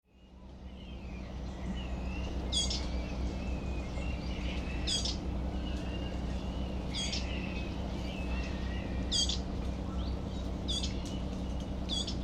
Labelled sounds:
Eurasian Blackcap (Sylvia atricapilla)
- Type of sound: call
- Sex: male
- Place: Praia de Mañóns, Boiro, Galicia, Spain
- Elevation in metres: 0
- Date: 2022-12-06 11:30